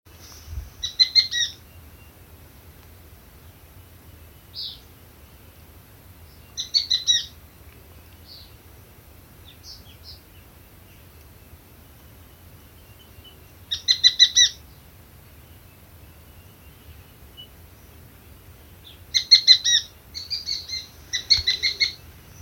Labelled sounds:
Rusty-headed Spinetail (Synallaxis fuscorufa)
- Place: El Dorado Nature Reserve, Santa Marta, Magdalena, Colombia
- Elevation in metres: 2000
- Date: 2023-03-30 10:00
- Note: the recording was edited